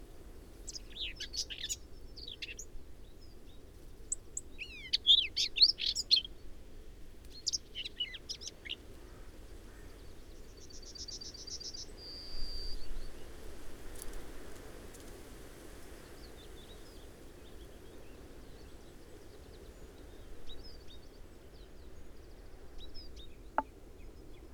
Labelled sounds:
Common Whitethroat (Curruca communis)
- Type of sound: song
- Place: Ryedale District (near Helperthorpe), North Yorkshire, England, United Kingdom
- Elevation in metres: 90
- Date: 2017-06-23 07:44